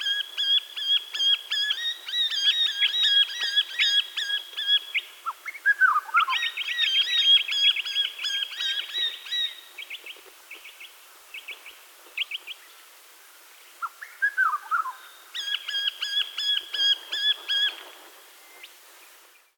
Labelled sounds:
Yellow-throated Miner (Manorina flavigula)
- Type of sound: alarm call